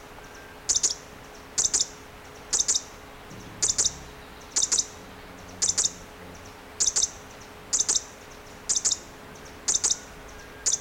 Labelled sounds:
Lesser Violetear (Colibri cyanotus)
- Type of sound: song